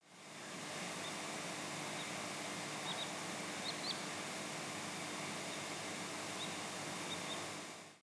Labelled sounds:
Wood Sandpiper (Tringa glareola)
- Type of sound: nocturnal flight call
- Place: Cordes-sur-Ciel, Tarn, Occitanie, France
- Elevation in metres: 280
- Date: 2020-04-30 01:50